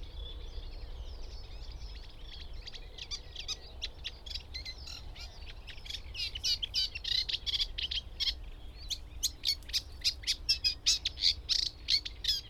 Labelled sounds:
Eurasian Reed Warbler (Acrocephalus scirpaceus)
- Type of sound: song